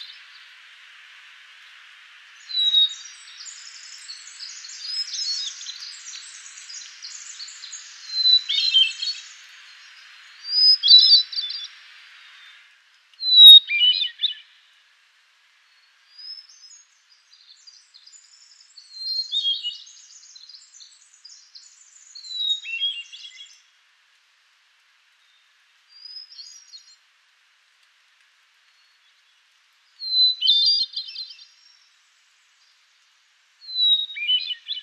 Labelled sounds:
Hermit Thrush (Catharus guttatus)
- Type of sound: song